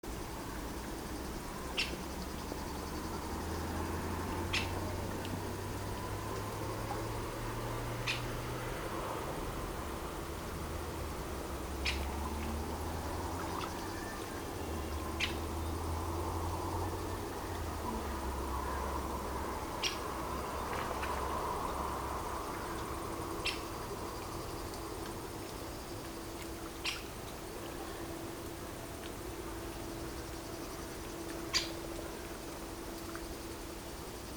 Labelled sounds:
Great Spotted Woodpecker (Dendrocopos major)
- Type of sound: call
- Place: Alushta, Russian Federation
- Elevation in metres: 160
- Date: 2016-08-05 12:00